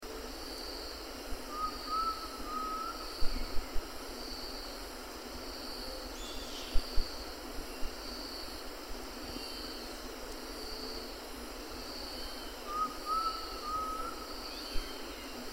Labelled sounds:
Undulated Tinamou (Crypturellus undulatus)
- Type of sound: song
- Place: Três Lagoas, Mato Grosso do Sul, Brazil
- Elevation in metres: 320
- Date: 2011-08-15 06:30
- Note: Casa da Floresta - FNJV 29698